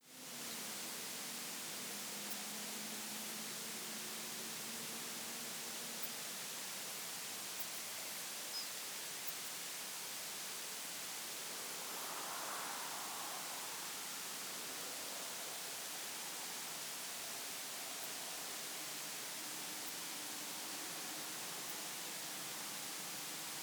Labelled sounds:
Ortolan Bunting (Emberiza hortulana)
- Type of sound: nocturnal flight call
- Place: Cordes-sur-Ciel, Tarn, Occitanie, France
- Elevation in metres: 300
- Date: 2020-08-24 05:10